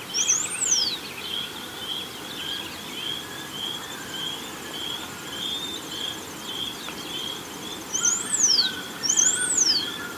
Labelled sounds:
Blue Finch (Porphyrospiza caerulescens)
- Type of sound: song